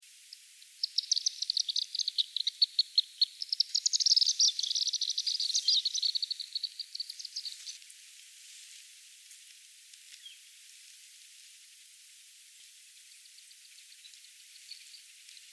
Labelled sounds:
American Black Swift (Cypseloides niger)
- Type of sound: call
- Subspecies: borealis
- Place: P.N. Cascada de Basaseachic, Chihuahua, Mexico
- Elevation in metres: 2100
- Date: 2021-08-13 07:55